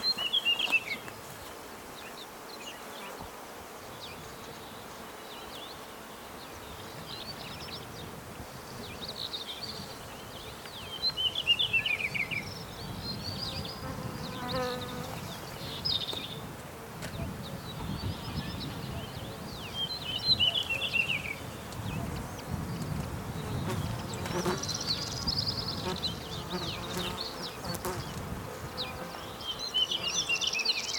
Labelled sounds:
Common Rock Thrush (Monticola saxatilis)
- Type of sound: song
- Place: Şahbuz, Nakhchivan Autonomous Republic, Azerbaijan
- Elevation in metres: 2300
- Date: 2017-06-09 12:30